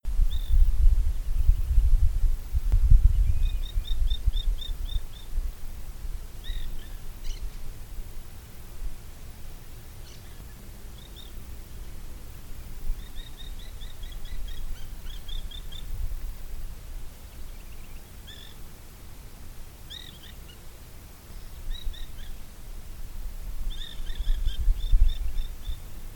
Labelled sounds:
White Woodpecker (Melanerpes candidus)
- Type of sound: call, song
- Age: adult
- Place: Estreito, Maranhão Fazenda Monte pio, Brazil
- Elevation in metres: 240
- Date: 2023-07-09 12:09
- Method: in the hand